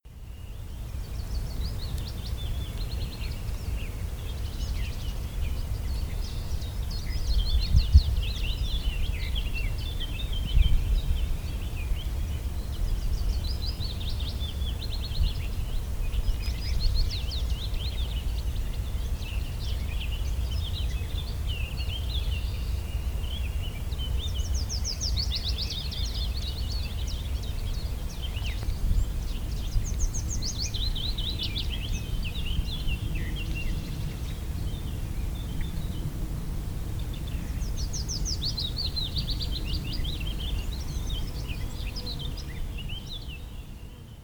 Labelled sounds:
Willow Warbler (Phylloscopus trochilus)
- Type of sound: song
- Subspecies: trochilus
- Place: Carrière de Crozet, Ain, France
- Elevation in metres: 650
- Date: 2013-04-15 10:00